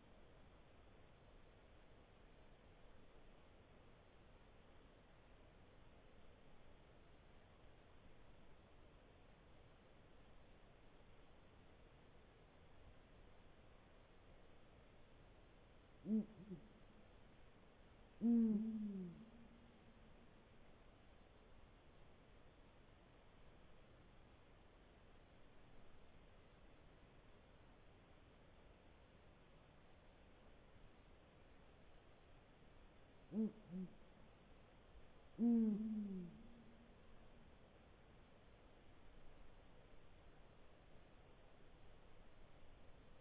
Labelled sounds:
Blakiston's Fish Owl (Bubo blakistoni)
- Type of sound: duet